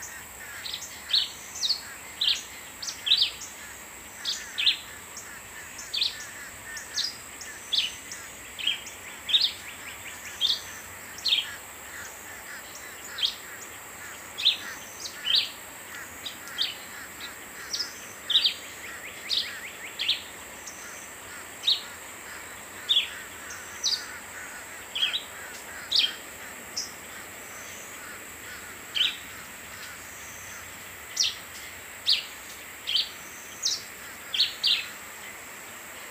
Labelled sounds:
Yellow-green Vireo (Vireo flavoviridis)
- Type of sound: song